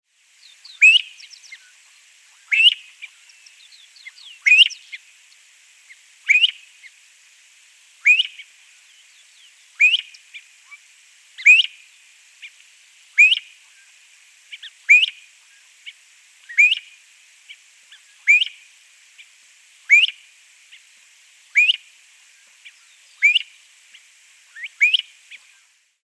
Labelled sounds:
Elegant Crested Tinamou (Eudromia elegans)
- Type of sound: song
- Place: Piedra Parada, Chubut, Argentina
- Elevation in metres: 450
- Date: 1999-07-09